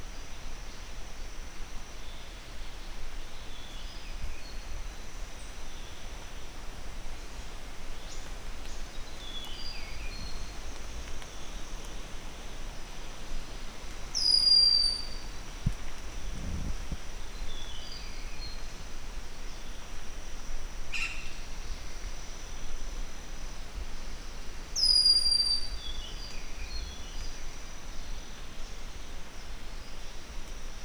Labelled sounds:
Malayan Whistling Thrush (Myophonus robinsoni)
- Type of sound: call